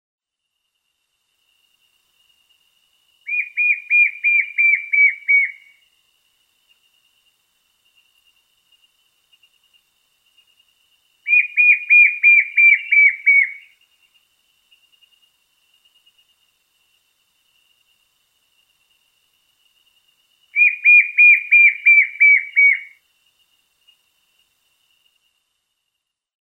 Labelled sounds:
White-shouldered Fire-eye (Pyriglena leucoptera)
- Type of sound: song
- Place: Yacutinga Lodge, Andresito, Misiones, Argentina
- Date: 2003-03-19